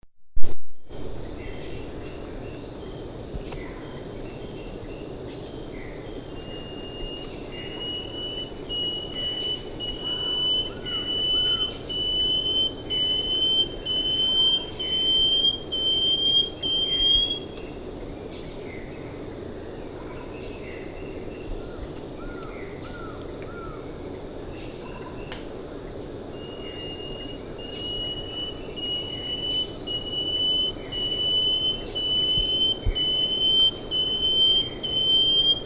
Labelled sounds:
Banded Antbird (Dichrozona cincta)
- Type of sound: song
- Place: Itaituba, Para, Brazil
- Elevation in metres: 110
- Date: 2012-07-26 09:30